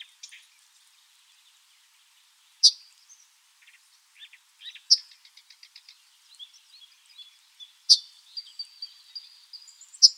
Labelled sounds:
Yellowhammer (Emberiza citrinella)
- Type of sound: call